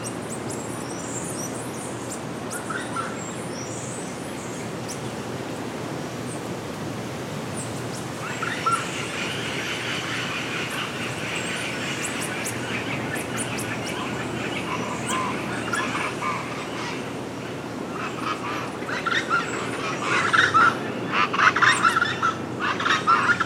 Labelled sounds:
Rufous-vented Chachalaca (Ortalis ruficauda)
- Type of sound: song